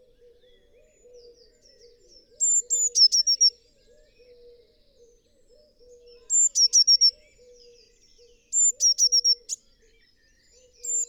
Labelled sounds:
Eurasian Blue Tit (Cyanistes caeruleus)
- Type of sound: song